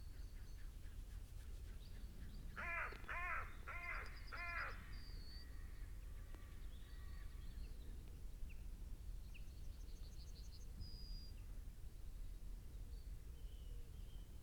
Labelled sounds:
Carrion Crow (Corvus corone)
- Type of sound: call, wing beats
- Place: Ryedale District (near West Lutton), North Yorkshire, England, United Kingdom
- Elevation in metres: 100
- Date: 2016-03-13 07:43